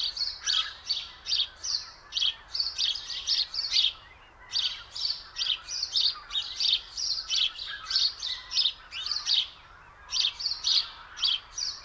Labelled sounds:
House Sparrow (Passer domesticus)